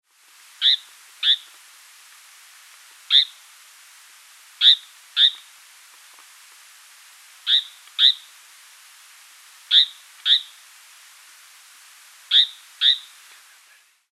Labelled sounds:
Crested Gallito (Rhinocrypta lanceolata)
- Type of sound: song
- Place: PN Lihue Calel, La Pampa, Argentina
- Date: 1994-10-07